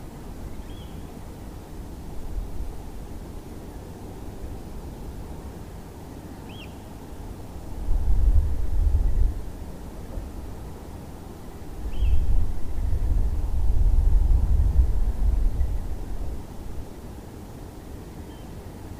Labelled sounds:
Eurasian Oystercatcher (Haematopus ostralegus)
- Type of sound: call, flight call
- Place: Roosendaal, Roosendaal, Noord-Brabant, Netherlands
- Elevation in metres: 10
- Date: 2021-05-30 00:07